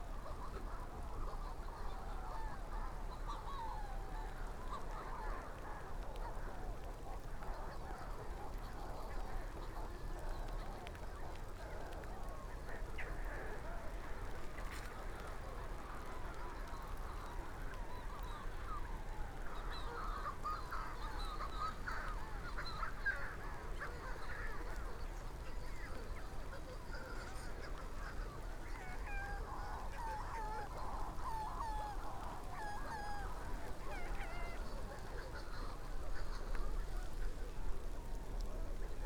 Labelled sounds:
Manx Shearwater (Puffinus puffinus)
- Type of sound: call